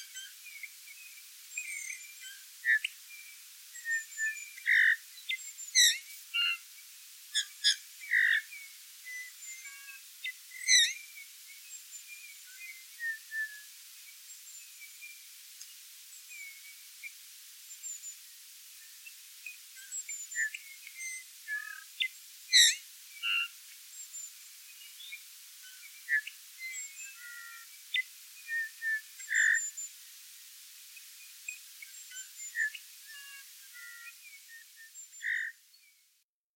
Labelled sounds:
Eurasian Bullfinch (Pyrrhula pyrrhula)
- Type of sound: song